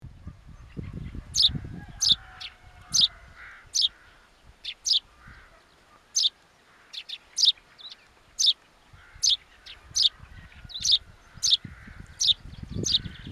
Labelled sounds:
Eurasian Tree Sparrow (Passer montanus)
- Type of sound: song
- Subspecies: montanus
- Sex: male
- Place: Toky, Pidvolochys'kyi district, Ternopil's'ka oblast, Ukraine
- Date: 2018-03-30 13:34